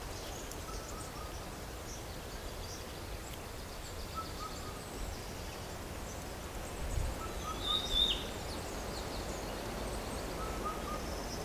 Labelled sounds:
Blue-and-white Flycatcher (Cyanoptila cyanomelana)
- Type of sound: song